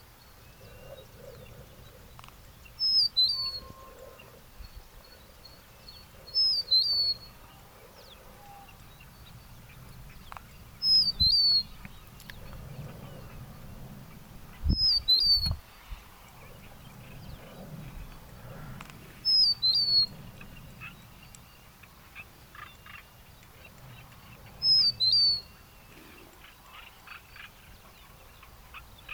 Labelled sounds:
Rufous-naped Lark (Mirafra africana)
- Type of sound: song